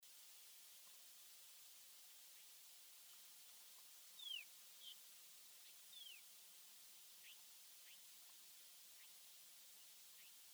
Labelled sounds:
Temminck's Lark (Eremophila bilopha)
- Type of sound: flight call, subsong
- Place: Hegra, AlUla, Al Madinah Province, Saudi Arabia
- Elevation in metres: 950
- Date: 2021-12-14 09:52